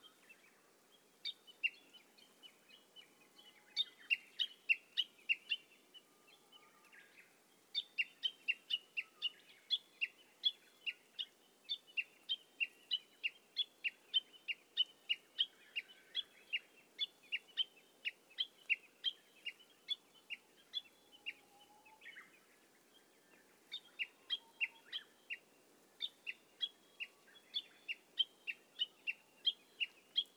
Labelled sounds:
Japanese Bush Warbler (Horornis diphone)